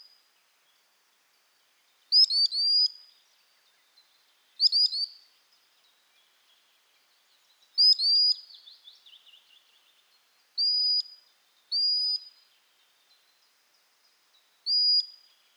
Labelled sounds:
Common Sandpiper (Actitis hypoleucos)